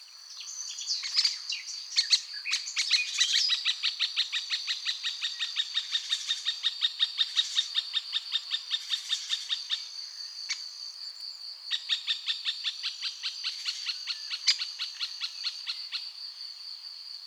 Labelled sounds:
Middle Spotted Woodpecker (Dendrocoptes medius)
- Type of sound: call
- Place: Arrondissement du Blanc (near Prissac), Indre, Centre-Val de Loire, Prissac, l'Âge, France
- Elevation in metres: 110
- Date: 2021-06-13 09:55